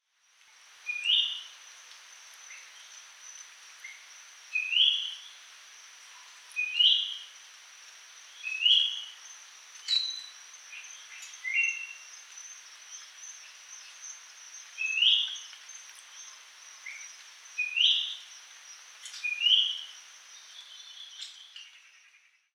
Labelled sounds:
Blue-winged Leafbird (Chloropsis moluccensis)
- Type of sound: call
- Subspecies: kinneari
- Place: Phou Phamarn Rock View Point, Phou Hin Poun NPA, Khammouane, Laos
- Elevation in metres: 480
- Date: 2022-12-26 16:30